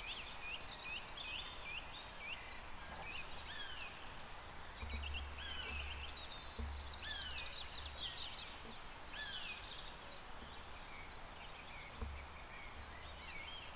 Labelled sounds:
Northern Goshawk (Accipiter gentilis)